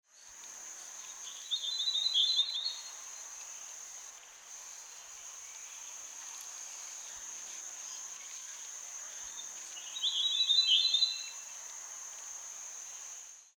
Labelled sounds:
Red-bellied Paradise Flycatcher (Terpsiphone rufiventer)
- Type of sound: song
- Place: Kirimia, Semuliki National Park, Bundibugyo, Western Region, Uganda
- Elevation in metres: 700
- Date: 2015-03-07 07:59
- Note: Habitat: secondary evergreen forest, primary evergreen forest